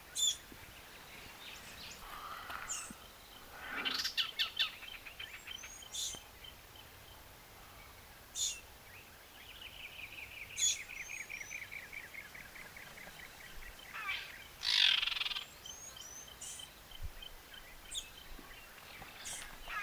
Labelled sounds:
Brown-crowned Tchagra (Tchagra australis)
- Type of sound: call
- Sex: male
- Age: adult
- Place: Deelfontein, Vredefort, Free State, South Africa
- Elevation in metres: 1400
- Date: 2022-12-07 12:30